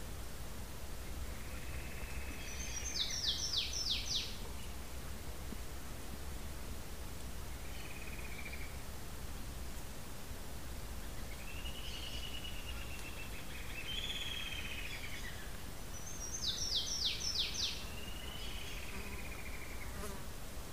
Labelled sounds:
Flavescent Warbler (Myiothlypis flaveola)
- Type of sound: song
- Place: Guarani de Goiás, Guarani de Goiás, Goiás, Brazil
- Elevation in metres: 600
- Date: 2024-04-19 8:07